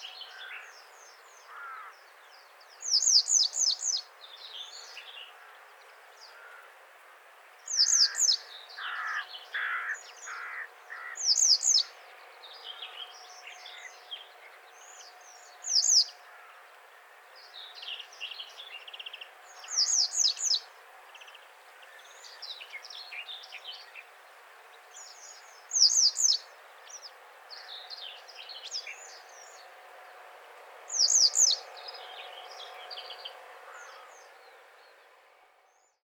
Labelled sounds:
Western Yellow Wagtail (Motacilla flava)
- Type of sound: song